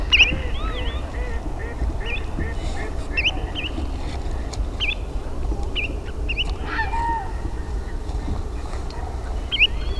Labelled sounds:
Spotted Redshank (Tringa erythropus)
- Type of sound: flight call
- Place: Arrondissement du Blanc (near Saint-Michel-en-Brenne), Indre, Centre-Val de Loire, France
- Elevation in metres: 90
- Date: 2023-11-25 18:12